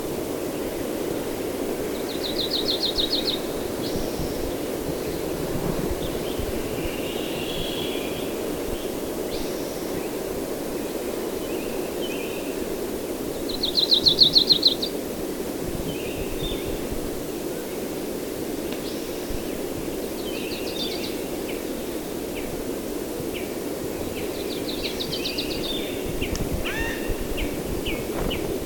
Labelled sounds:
Grace's Warbler (Setophaga graciae)
- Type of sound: song
- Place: Charlton Flat, Angeles National Forest, Los Angeles County, California, United States
- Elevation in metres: 1600
- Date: 2019-05-28 19:30